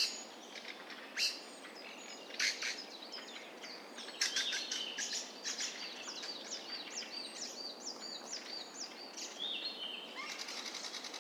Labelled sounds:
Fieldfare (Turdus pilaris)